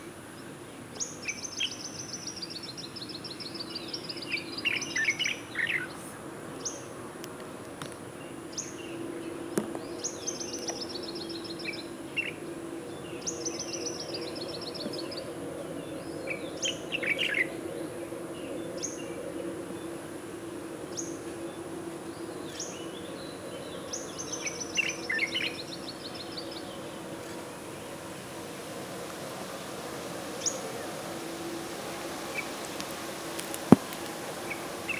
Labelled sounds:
Fork-tailed Sunbird (Aethopyga christinae)
- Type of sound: call, song
- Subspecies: latouchii
- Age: adult
- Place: 金門縣林務所金門植物園, Taiwan
- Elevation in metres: 70
- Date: 2020-06-01 09:34